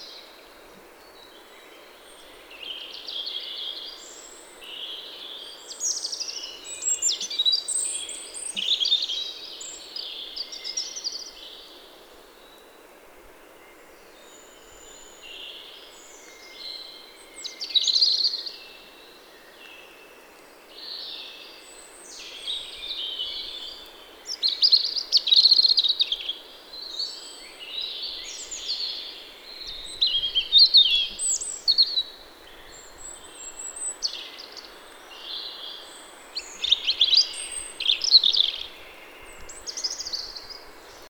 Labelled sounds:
European Robin (Erithacus rubecula)
- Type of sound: song